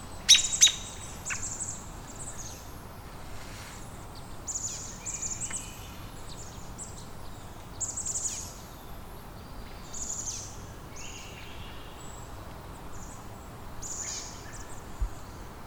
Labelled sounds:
Chestnut-backed Chickadee (Poecile rufescens)
- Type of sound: call